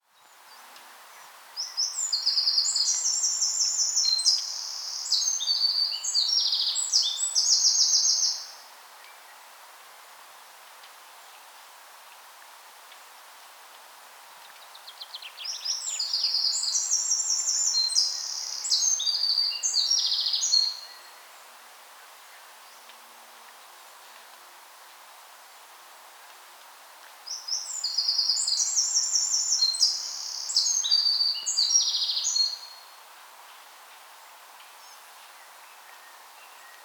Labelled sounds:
Eurasian Wren (Troglodytes troglodytes)
- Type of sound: song
- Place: Innsbruck, Innsbruck, Tyrol, Austria
- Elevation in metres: 900
- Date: 2013-05-05 11:00